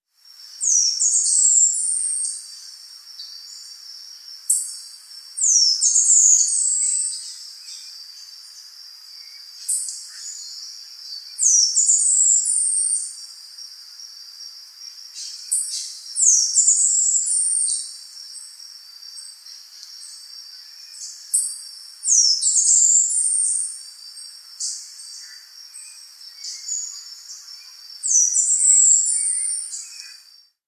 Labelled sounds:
Orange-billed Sparrow (Arremon aurantiirostris)
- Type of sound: song
- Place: Abra Patricia road, San Martín, Peru
- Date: 2008-01-04 07:45
- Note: ID certainty 100%. (Archiv. tape 526 side A track 6 seq. A)